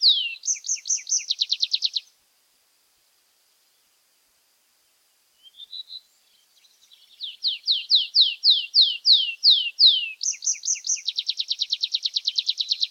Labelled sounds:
Semicollared Flycatcher (Ficedula semitorquata)
- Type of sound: song